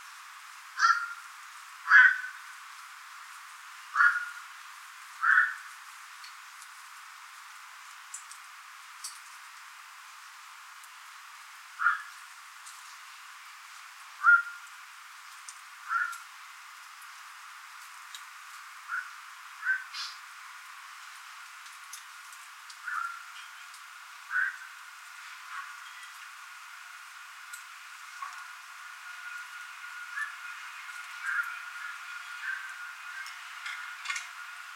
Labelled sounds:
Black-crowned Night Heron (Nycticorax nycticorax)